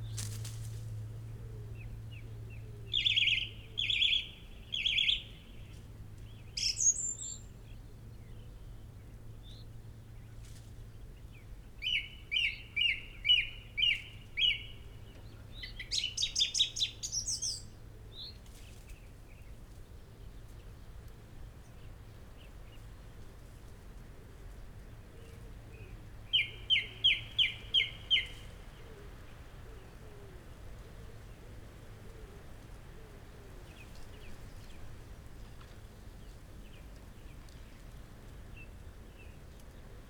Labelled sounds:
Song Thrush (Turdus philomelos)
- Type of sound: song